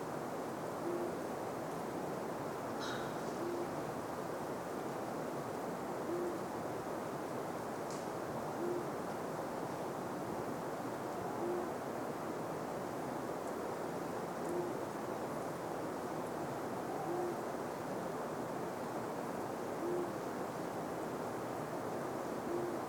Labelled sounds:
Long-eared Owl (Asio otus)
- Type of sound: song